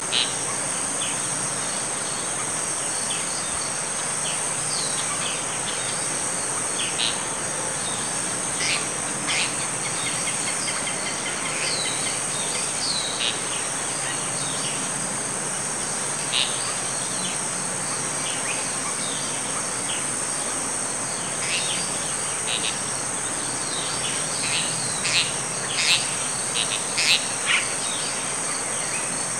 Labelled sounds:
Masked Tityra (Tityra semifasciata)
- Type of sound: call
- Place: Rancho Cielito, Tamaulipas, Mexico
- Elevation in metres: 100
- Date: 2000-06-03 08:00
- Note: ID certainty 100%. (Archiv. tape 102 side A track 55 seq. A)